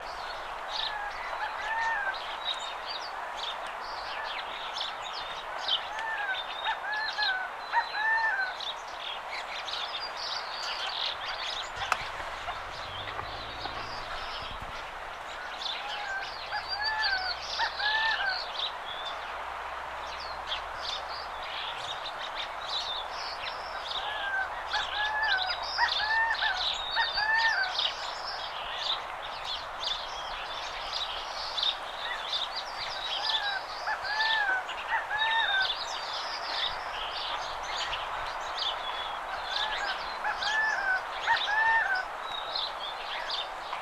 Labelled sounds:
Gambel's Quail (Callipepla gambelii)
- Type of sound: song
- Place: Salton Sea, CA, United States
- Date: 2007-02-14 11:15
- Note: ID certainty 100%. (Archiv. tape 500 side A track 73 seq. A)